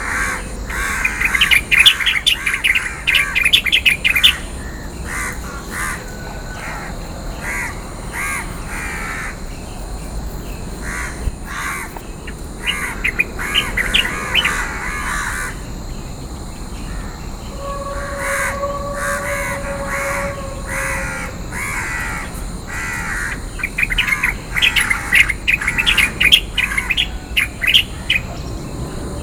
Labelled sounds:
White-browed Bulbul (Pycnonotus luteolus)